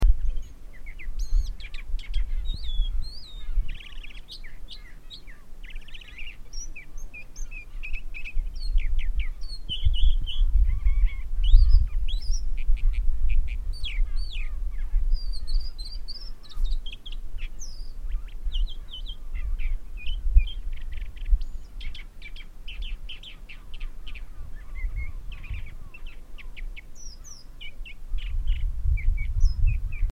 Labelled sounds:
Patagonian Mockingbird (Mimus patagonicus)
- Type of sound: song
- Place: Corpen Aike Department, Santa Cruz Province, Argentina
- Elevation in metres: 80